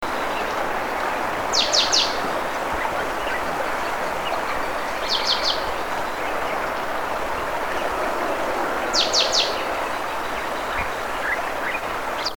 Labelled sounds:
African Pied Wagtail (Motacilla aguimp)
- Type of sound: call
- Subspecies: intercedens
- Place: Naro Moru River Lodge, Kenya
- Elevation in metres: 1965
- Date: 2000-07-11